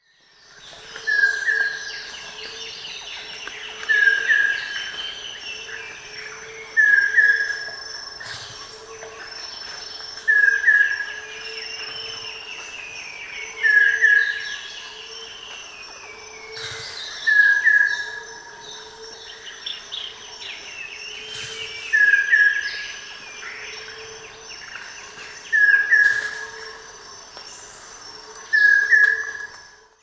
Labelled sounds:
Moustached Hawk-Cuckoo (Hierococcyx vagans)
- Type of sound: song
- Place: near Borneo Rainforest Lodge, Danum Valley, Sabah, Malaysia
- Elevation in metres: 180
- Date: 2015-07-22 09:00